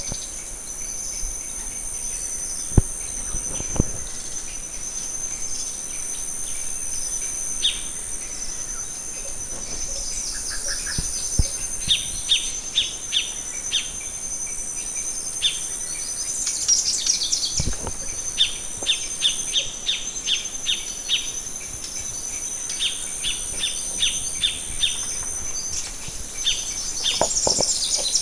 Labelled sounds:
Superb Sunbird (Cinnyris superbus)
- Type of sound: call
- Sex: female
- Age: adult
- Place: Djomo, Bayanga, Sangha-Mbare, Central African Republic
- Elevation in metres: 380
- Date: 2021-02-13 08:30